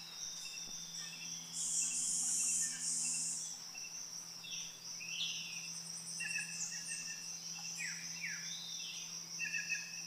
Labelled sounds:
Orange-billed Sparrow (Arremon aurantiirostris)
- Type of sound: song